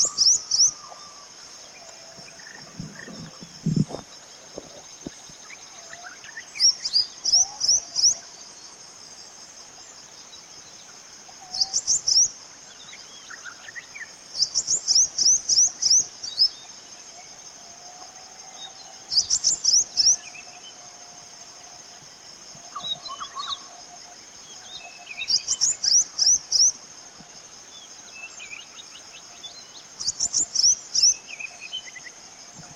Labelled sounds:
Red-throated Sunbird (Anthreptes rhodolaemus)
- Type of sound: call